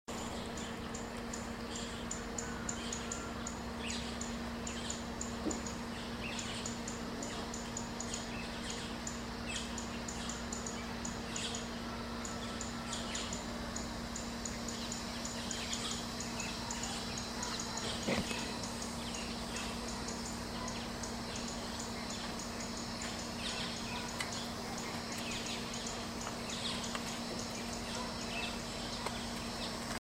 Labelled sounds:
Red-banded Flowerpecker (Dicaeum eximium)
- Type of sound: call
- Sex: male
- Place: Walindi, West New Britain Province, Papua New Guinea
- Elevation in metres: 20
- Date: 2014-08-03 11:30
- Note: Sadly only in mono due to an equipment malfunction, the bird was calling animatedly by our cabin